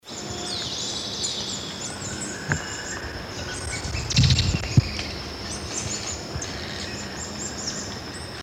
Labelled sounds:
Plumbeous-crowned Tyrannulet (Phyllomyias plumbeiceps)
- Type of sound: call
- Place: Morona-Santiago: w-slope Cord. de Cutucú, Ecuador
- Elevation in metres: 1450
- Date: 2002-08-24 09:30